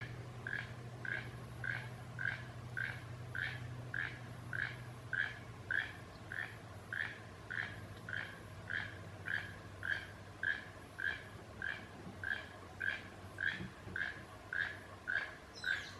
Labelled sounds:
Keel-billed Toucan (Ramphastos sulfuratus)
- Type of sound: song
- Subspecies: sulfuratus
- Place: Lago Sac Peten, finca HarmonyStation, Remate, Petén, Guatemala
- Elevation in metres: 120
- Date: 2016-10-23 09:30